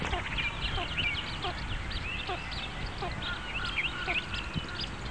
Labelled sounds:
Blue-winged Teal (Spatula discors)
- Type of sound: call
- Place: Sequoyah NWR, OK, United States
- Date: 1998-04-10 07:00
- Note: ID certainty 100%. (Archiv. tape 72 side B track 16 seq. A)